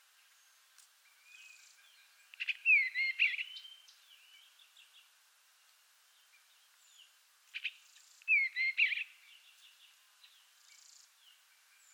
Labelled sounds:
Eastern Bluebird (Sialia sialis)
- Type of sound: song